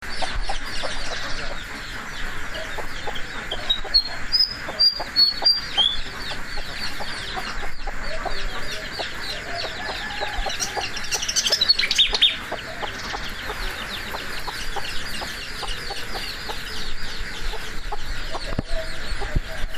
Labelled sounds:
White-throated Fantail (Rhipidura albicollis)
- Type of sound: call, song
- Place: Wakema (near Shwelaung), Myaungmya, Ayeyarwady, Myanmar
- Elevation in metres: 0
- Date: 2023-01-19 06:30